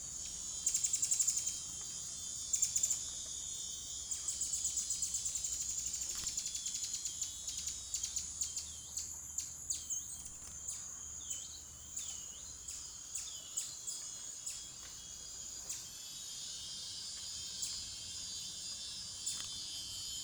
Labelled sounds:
Fiery Topaz (Topaza pyra)
- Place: Manacapuru, Amazonas, Brazil
- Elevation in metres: 30
- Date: 2020-12-28 05:30